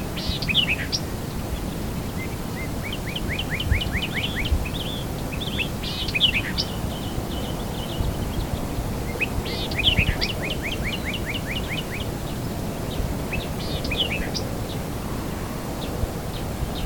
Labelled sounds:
White-eyed Vireo (Vireo griseus)
- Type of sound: song